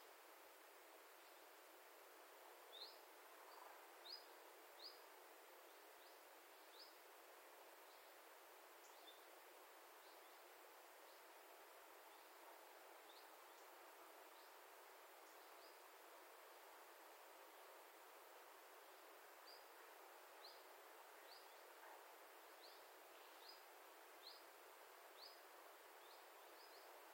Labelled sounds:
Common Chiffchaff (Phylloscopus collybita)
- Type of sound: call